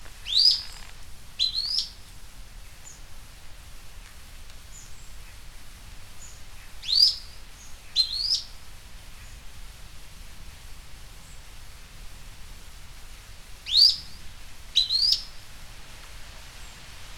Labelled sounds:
Grey-bellied Spinetail (Synallaxis cinerascens)
- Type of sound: song
- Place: Algulhas Negras road, Rio de Janeiro, Brazil
- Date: 2004-07-31 08:30
- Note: ID certainty 100%. (Archiv. tape 328 side B track 24 seq. A)